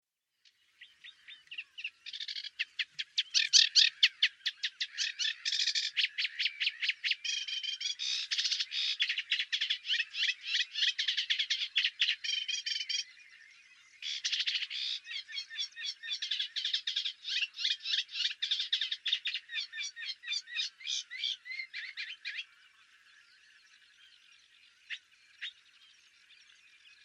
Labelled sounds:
Eurasian Reed Warbler (Acrocephalus scirpaceus)